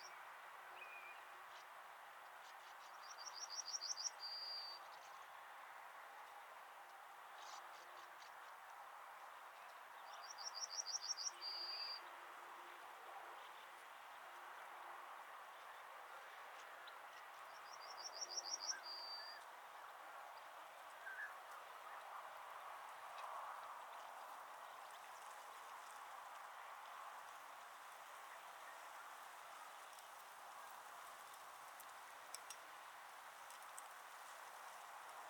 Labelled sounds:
Yellowhammer (Emberiza citrinella)